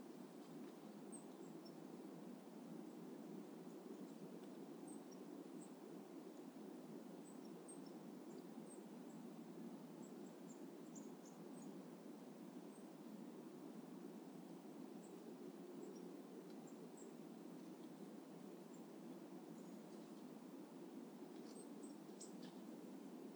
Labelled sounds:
Marsh Tit (Poecile palustris)
- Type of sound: call